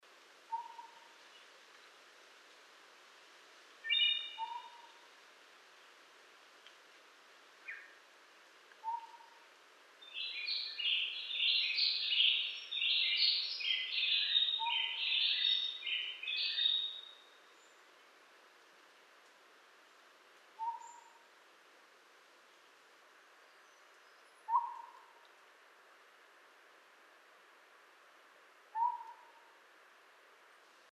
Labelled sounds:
Blue-throated Motmot (Aspatha gularis)
- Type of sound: call
- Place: Campamento El Triunfo, Chiapas, Mexico
- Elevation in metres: 1900
- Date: 2015-03-23 14:48
- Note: 1st recording of this individual of four; interval shortened at 0:23